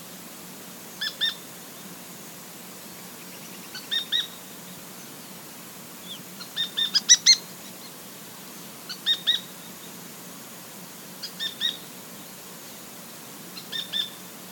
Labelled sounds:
White-whiskered Spinetail (Synallaxis candei)